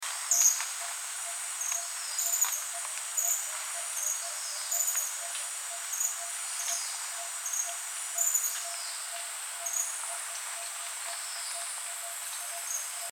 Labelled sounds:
Philippine Dwarf Kingfisher (Ceyx melanurus)
- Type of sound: call
- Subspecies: platenae
- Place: Mindanao; Zamboanga, Pasonanca Watershed Reserve, Japa, Philippines
- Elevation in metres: 450
- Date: 2009-12-12